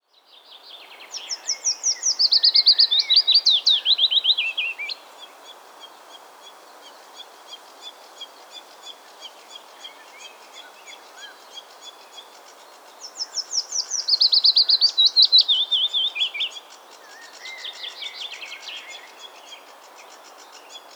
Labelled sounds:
Willow Warbler (Phylloscopus trochilus)
- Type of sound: song
- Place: Porvarinlahti, Helsinki, Uusimaa, Finland
- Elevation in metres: 0
- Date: 2021-05-24 08:25